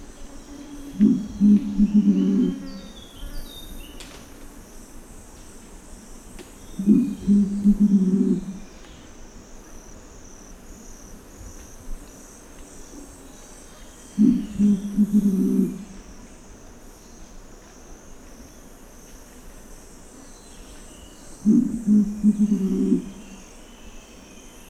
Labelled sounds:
Goliath Imperial Pigeon (Ducula goliath)
- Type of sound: song